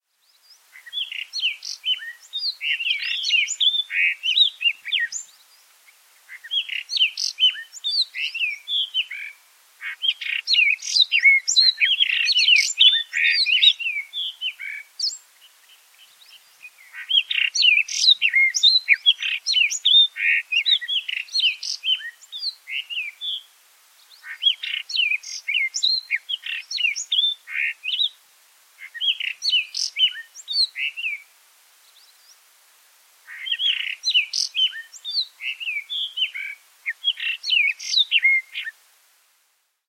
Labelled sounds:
Cape Rock Thrush (Monticola rupestris)
- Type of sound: song
- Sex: female, male
- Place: Fish River war graves, Bathurst district, Eastern Cape, South Africa
- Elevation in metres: 150
- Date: 2022-04-27 09:51
- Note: Two birds singing from treetops in fairly open habitat with an old farm homestead not too far off